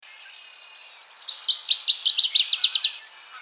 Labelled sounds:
Northern Waterthrush (Parkesia noveboracensis)
- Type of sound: song
- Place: Walden Ponds, Boulder County, Colorado, United States
- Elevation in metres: 1600
- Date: 2014-05-17 06:32
- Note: A Northern Waterthrush singing at Walden Ponds on a cool, misty morning with low overcast